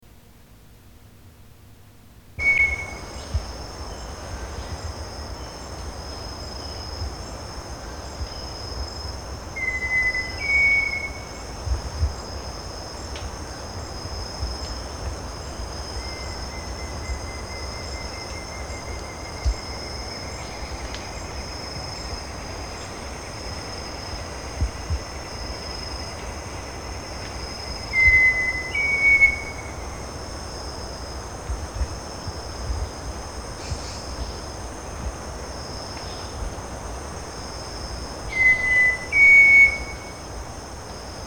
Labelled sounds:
Bornean Wren-Babbler (Ptilocichla leucogrammica)
- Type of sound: call, song
- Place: Borneo Rainforest Lodge, Danum Valley, Sabah, Borneo, Malaysia
- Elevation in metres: 150
- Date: 1996-12-24 08:30